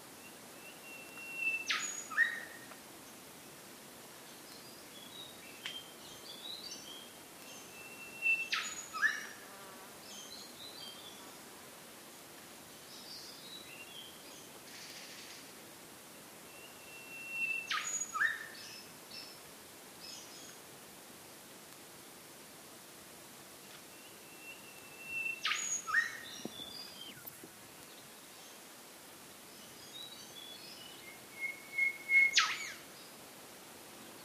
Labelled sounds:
Yellow-throated Whistler (Pachycephala macrorhyncha)